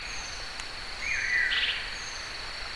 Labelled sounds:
Rufous Piha (Lipaugus unirufus)
- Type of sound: call
- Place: Bonampak, Chiapas, Mexico
- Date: 2003-04-10 17:00
- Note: ID certainty 80%. (Archiv. tape 165 side A track 39 seq. A)